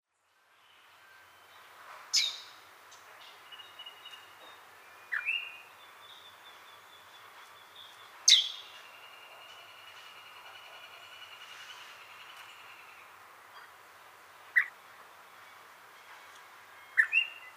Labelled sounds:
Blue-and-white Mockingbird (Melanotis hypoleucus)
- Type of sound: call
- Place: las cumbres, Guatemala
- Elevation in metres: 1700
- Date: 2010-11-11 06:00
- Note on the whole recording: Pine/oak woodland. Residential